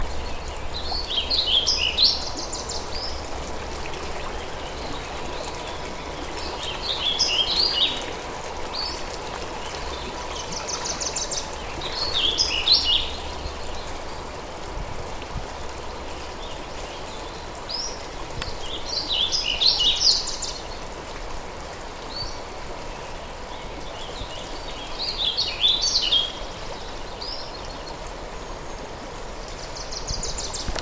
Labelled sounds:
Warbling Vireo (Vireo gilvus)
- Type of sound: song
- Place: Willow Creek, Lassen County, California, United States
- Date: 2010-06-18 06:17
- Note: Habitat: Aspen riparian. Stream noise